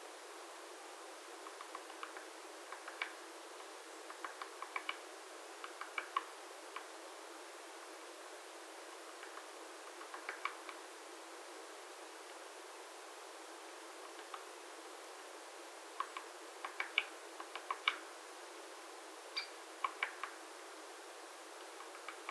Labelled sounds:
Great Spotted Woodpecker (Dendrocopos major)